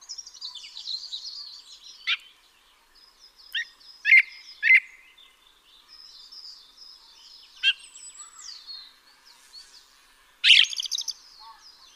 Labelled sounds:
Ring Ouzel (Turdus torquatus)
- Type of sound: song